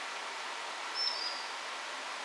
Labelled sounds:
Common Sandpiper (Actitis hypoleucos)
- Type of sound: nocturnal flight call
- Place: Hov, Uppsala, Uppsala län, Sweden
- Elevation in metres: 30
- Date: 2022-05-17 23:39